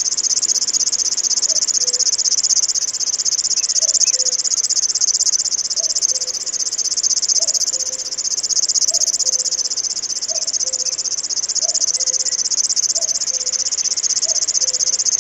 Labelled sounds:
River Warbler (Locustella fluviatilis)
- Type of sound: song